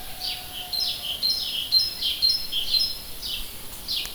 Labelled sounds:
Great Tit (Parus major)
- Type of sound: song
- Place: Anatoliki Attiki (near Agii Apostoli), Attica, Decentralized Administration of Attica, Greece
- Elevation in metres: 10
- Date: 2020-05-30 05:55